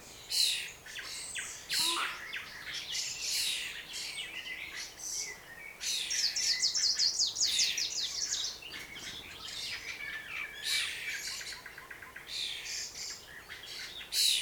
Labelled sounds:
Common Starling (Sturnus vulgaris)
- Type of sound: call